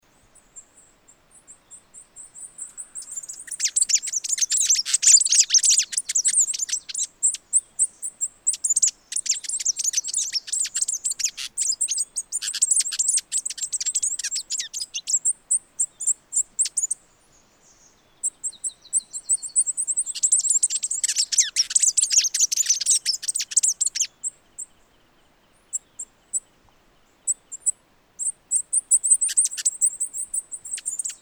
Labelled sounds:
Black-headed Hemispingus (Pseudospingus verticalis)
- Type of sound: song
- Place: San Andres-Jimbura road, Cordillera Las Lagunillas, Zamora-Chinchipe, Ecuador
- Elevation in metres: 3000
- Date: 2012-04-11 07:45
- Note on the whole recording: response to playback from a pair of birds, singing from the tops of trees in roadside elfin forest